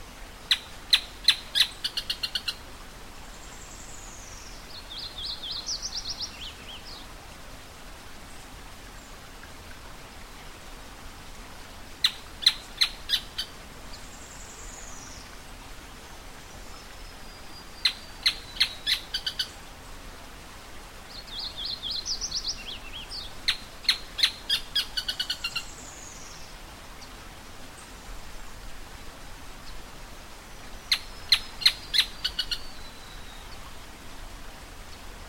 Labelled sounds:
Canebrake Groundcreeper (Clibanornis dendrocolaptoides)
- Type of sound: song